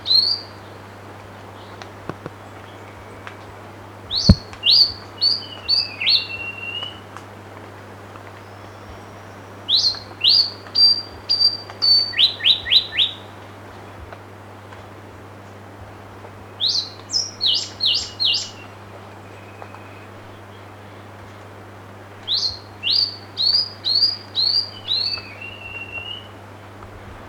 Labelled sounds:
White-rimmed Brushfinch (Atlapetes leucopis)
- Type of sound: song